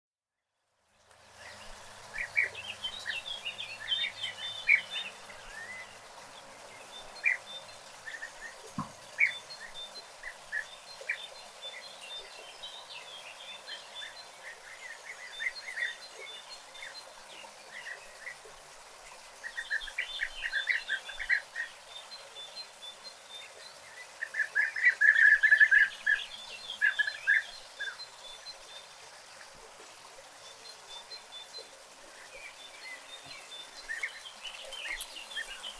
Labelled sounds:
European Bee-eater (Merops apiaster)
- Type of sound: song, subsong
- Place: Arrondissement de Verdun (near Brieulles-sur-Meuse), Meuse, Grand Est, France
- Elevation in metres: 180
- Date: 2023-06-14 17:30
- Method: in the hand